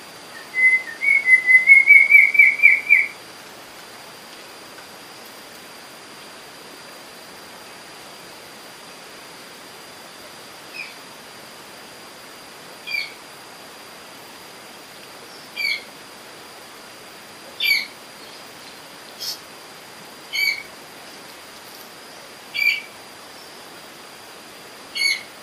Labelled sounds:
White-browed Antpitta (Hylopezus ochroleucus)
- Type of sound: song
- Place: Araripe, Ceara, Brazil
- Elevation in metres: 800
- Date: 2019-01-06 7:32